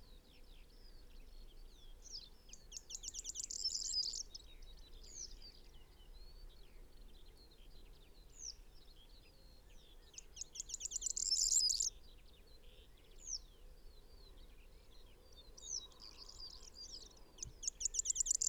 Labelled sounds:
Corn Bunting (Emberiza calandra)
- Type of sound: song
- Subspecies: calandra
- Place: Ryedale District (near West Lutton), North Yorkshire, England, United Kingdom
- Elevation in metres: 90
- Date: 2022-05-30 06:24